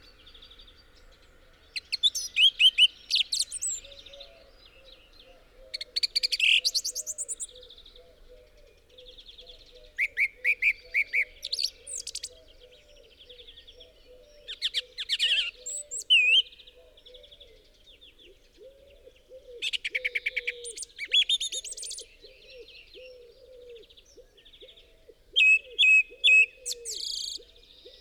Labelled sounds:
Song Thrush (Turdus philomelos)
- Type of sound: song
- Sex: male
- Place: Ryedale District (near Helperthorpe), North Yorkshire, England, United Kingdom
- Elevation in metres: 80
- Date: 2014-04-27 05:48